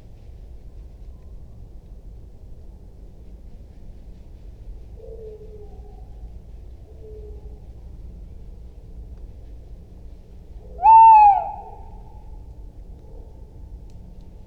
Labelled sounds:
Tawny Owl (Strix aluco)
- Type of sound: song